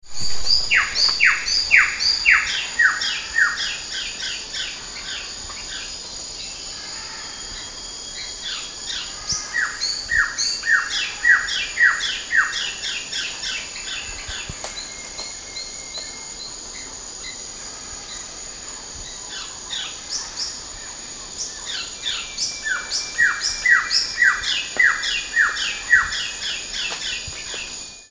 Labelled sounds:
Olive Tanager (Chlorothraupis frenata)
- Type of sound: song?
- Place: Amazonia Lodge, Madre de Dios, Peru
- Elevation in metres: 600
- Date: 2011-10-07 9:03